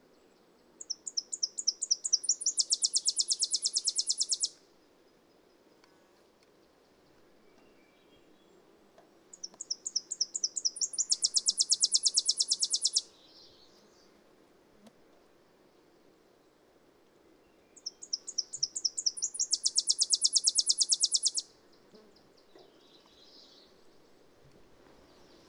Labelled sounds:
Tennessee Warbler (Leiothlypis peregrina)
- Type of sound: song